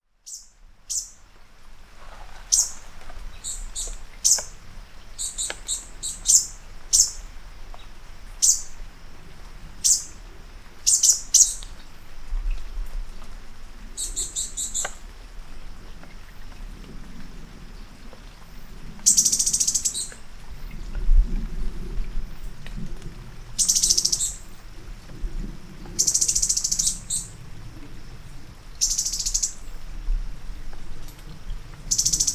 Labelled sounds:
Squamate Antbird (Myrmoderus squamosus)
- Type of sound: alarm call, call
- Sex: male
- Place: Praia Grande, Praia Grande, Santa Catarina, Brazil
- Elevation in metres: 280
- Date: 2016-03-10 07:50
- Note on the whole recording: ID 100% certain; filter: noise reduction and amplify (+1.2 dB); Atlantic semideciduous forest; a pair moving around, but mostly the male vocalized; 2m from mic. Recorded with ZOOM H5n and Sennheiser ME66 shotgun mic